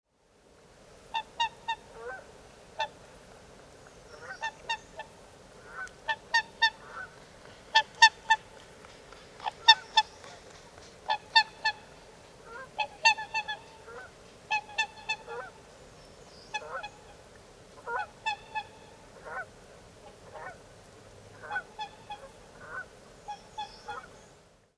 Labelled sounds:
Whooper Swan (Cygnus cygnus)
- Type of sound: flight call
- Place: Kallerö, Östhammar, Uppland, Sweden
- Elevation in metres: 10
- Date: 2015-09-19 23:09